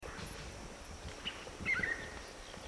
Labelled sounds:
Dark-capped Bulbul (Pycnonotus tricolor)
- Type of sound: song
- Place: Oloololo Escarpment, West Maasai Mara, Kenya
- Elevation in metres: 1800
- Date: 2016-11-01 07:00